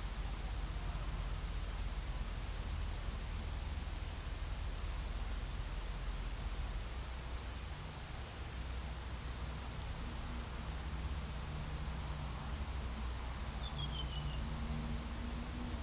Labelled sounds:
Redwing (Turdus iliacus)